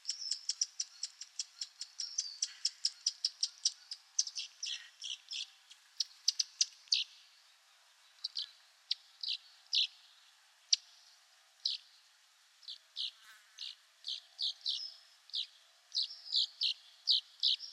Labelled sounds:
Verdin (Auriparus flaviceps)